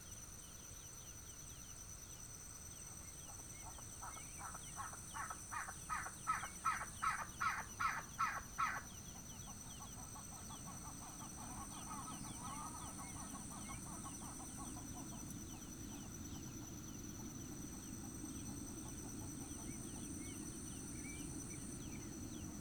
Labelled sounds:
Giant Snipe (Gallinago undulata)
- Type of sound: song
- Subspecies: undulata
- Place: Montsinery, Tonate-Macouria, Arrondissement de Cayenne, French Guiana
- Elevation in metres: 10
- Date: 2021-05-03 05:30